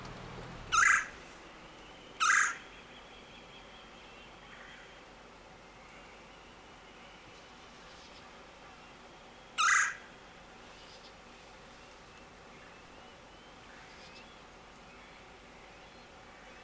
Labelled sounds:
Red-bellied Woodpecker (Melanerpes carolinus)
- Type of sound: call
- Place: Flamingo Visitor Center, Everglades National Park, United States
- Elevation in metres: 0
- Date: 2023-04-03 08:30
- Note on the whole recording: Recorded with my ZOOM H5 Handy Recorder. High Pass Filter applied with Audacity Bird sitting in a tree next to me in m car. A second woodpecker land in the tree next to the first bird. Most likely a couple